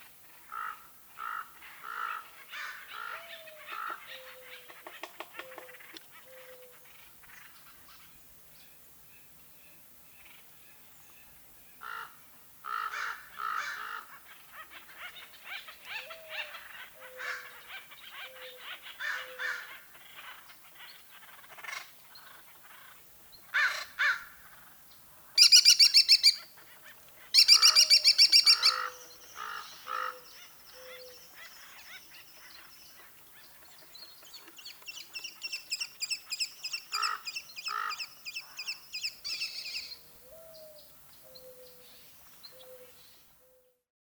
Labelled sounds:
American Kestrel (Falco sparverius)